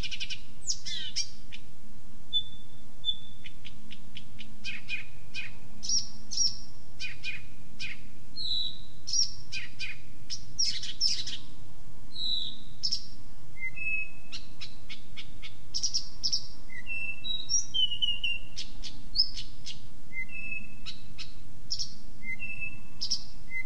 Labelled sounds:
Blyth's Reed Warbler (Acrocephalus dumetorum)
- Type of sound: song